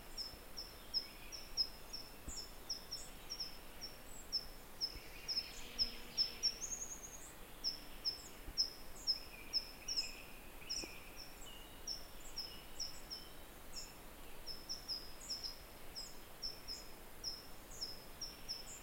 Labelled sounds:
Tree Pipit (Anthus trivialis)
- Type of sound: call